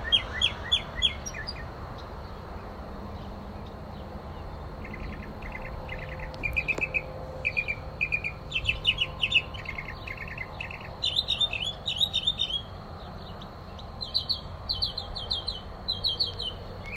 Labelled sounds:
Northern Mockingbird (Mimus polyglottos)